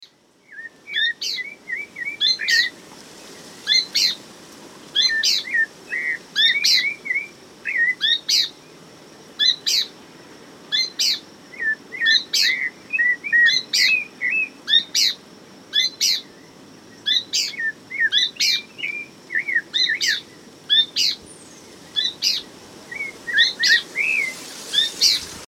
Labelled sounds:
Pale-breasted Spinetail (Synallaxis albescens)
- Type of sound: song
- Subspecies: insignis
- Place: East of and above Guayabetal, Cundinamarca, Colombia
- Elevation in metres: 1500
- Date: 2022-04-21 16:40